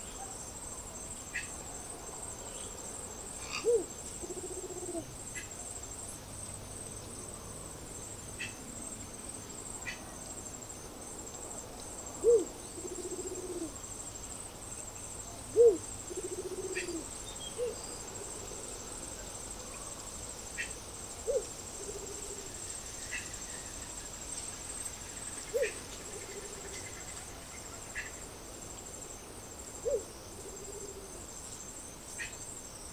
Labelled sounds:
Mourning Collared Dove (Streptopelia decipiens)